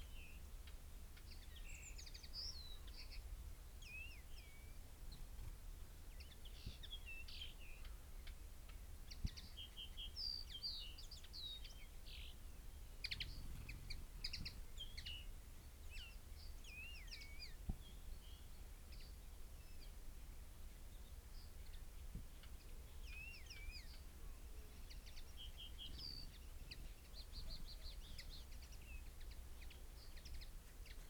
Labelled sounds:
Common Linnet (Linaria cannabina)
- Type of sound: song